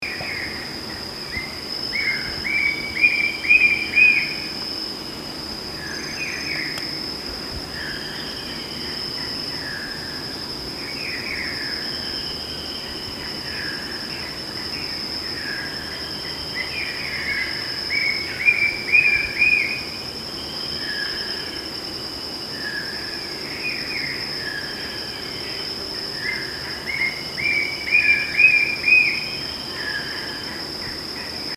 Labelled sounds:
Bright-rumped Attila (Attila spadiceus)
- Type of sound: song
- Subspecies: spadiceus
- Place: Parauapebas, Pará, Brazil
- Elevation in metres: 700
- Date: 2019-04-25 07:00